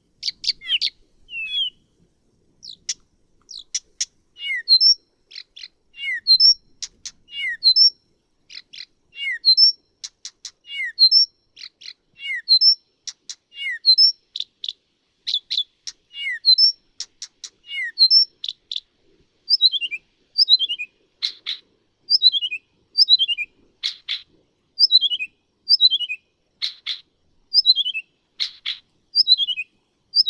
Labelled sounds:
Blyth's Reed Warbler (Acrocephalus dumetorum)
- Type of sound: song